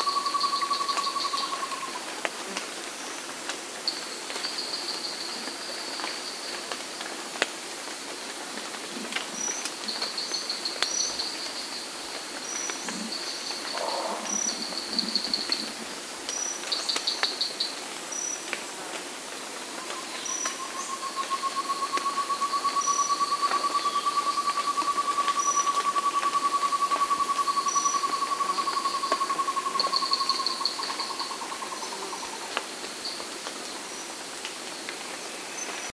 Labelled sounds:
Short-tailed Antthrush (Chamaeza campanisona)
- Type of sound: song